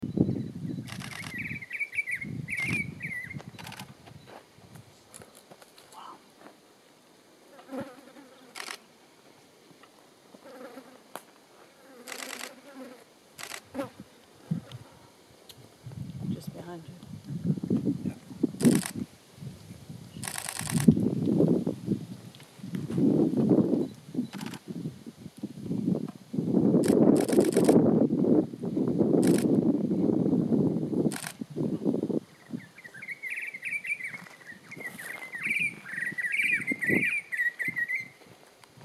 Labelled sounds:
Striped Honeyeater (Plectorhyncha lanceolata)
- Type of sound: song
- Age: adult
- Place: Patchewollock, Mildura Rural City, Victoria, Australia
- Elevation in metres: 70
- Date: 2022-03-13 14:08